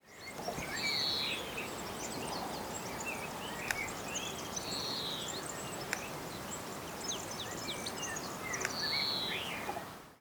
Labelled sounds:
European Greenfinch (Chloris chloris)
- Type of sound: song
- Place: Ribeira da Assêca - Ponte São Domingos, Tavira, Faro, Portugal
- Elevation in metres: 10
- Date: 2022-02-26 12:06